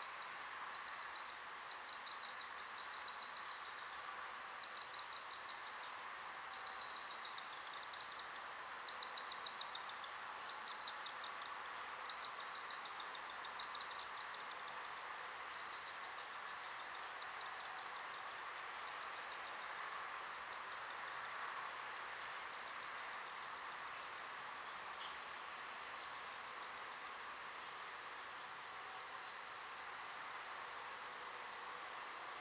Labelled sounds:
Common Sandpiper (Actitis hypoleucos)
- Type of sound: flight call